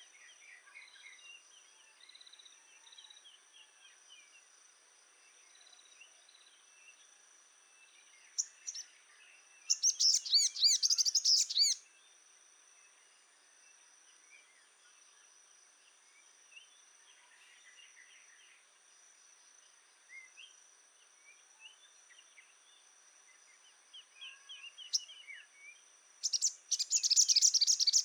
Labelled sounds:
Olive-backed Sunbird (Cinnyris jugularis)
- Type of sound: song